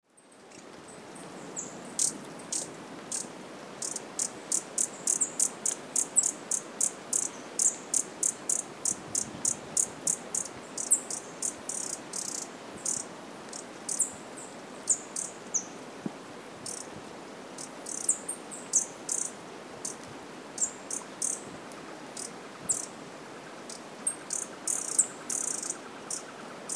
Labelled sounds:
Speckled Hummingbird (Adelomyia melanogenys)
- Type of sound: call
- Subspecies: melanogenys
- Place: Parque Nacional Podocarpus, San Francisco, Zamora Chinchipe, Ecuador
- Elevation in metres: 2200
- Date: 2014-06-18 15:00